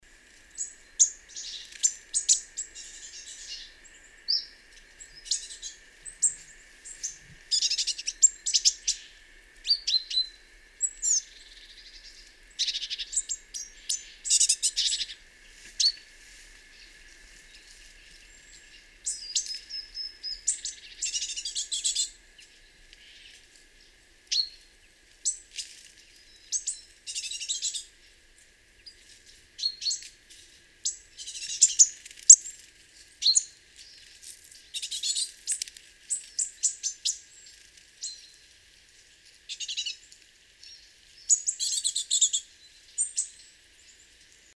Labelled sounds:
Great Tit (Parus major)
- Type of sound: call
- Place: Meadow Nannhofen, Oberbayern, Bayern, Germany
- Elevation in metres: 550
- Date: 2017-08-27 09:00